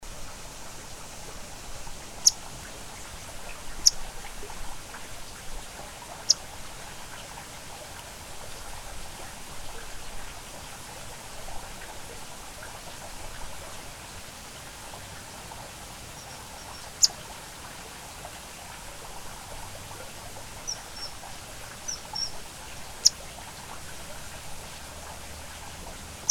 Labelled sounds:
Common Kingfisher (Alcedo atthis)
- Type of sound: begging call
- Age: juvenile
- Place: Szomód, Tatai, Komárom-Esztergom, Hungary
- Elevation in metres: 110
- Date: 2016-10-09 14:30
- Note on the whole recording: The recording was not modified. A juvenile bird was perched on a weed on a bank between two fishponds, and sometimes made short flights (recently fledged). An adult bird also flew by and called in the background, it probably wanted to feed the juvenile